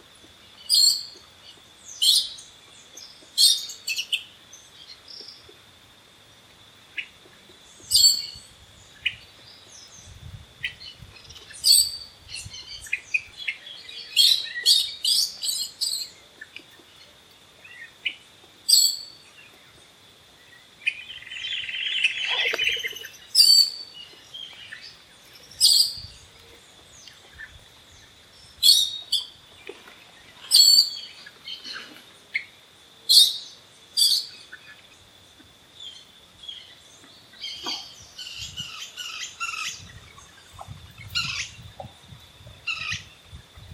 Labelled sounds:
Blacksmith Thrush (Turdus subalaris)
- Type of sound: song
- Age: adult
- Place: Goiânia, Goiás, Fazenda Lageado, Brazil
- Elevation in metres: 900
- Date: 2021-07-16 7:12